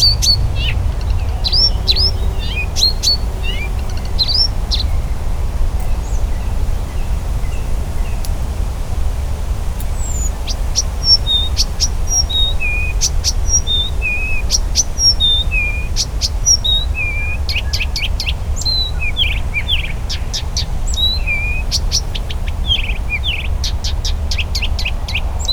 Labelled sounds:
Blyth's Reed Warbler (Acrocephalus dumetorum)
- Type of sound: song